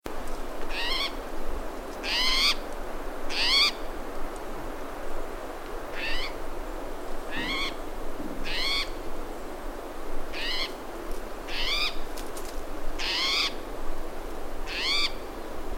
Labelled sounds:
Spotted Towhee (Pipilo maculatus)
- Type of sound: call
- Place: Rocky Point Bird Observatory, Metchosin, Vancouver Island, BC, Canada
- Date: 2012-09-01 11:06